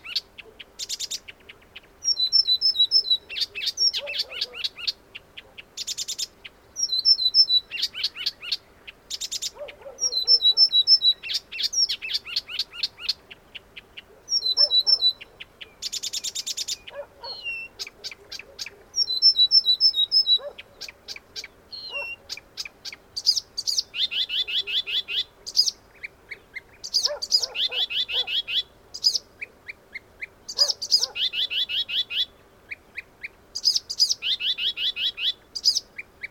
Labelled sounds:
Blyth's Reed Warbler (Acrocephalus dumetorum)
- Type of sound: song